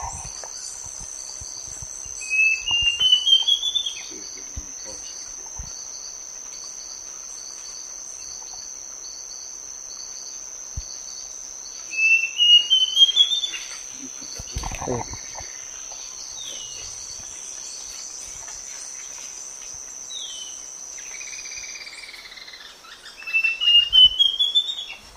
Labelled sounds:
Northern Chestnut-tailed Antbird (Sciaphylax castanea)
- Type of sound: song
- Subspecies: castanea
- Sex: male
- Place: Miazi, Zamora-Chinchipe, Ecuador
- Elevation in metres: 1000
- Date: 2014-03-16 17:00